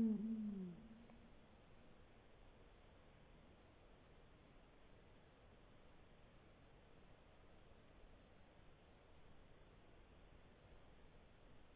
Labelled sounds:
Blakiston's Fish Owl (Bubo blakistoni)
- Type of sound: duet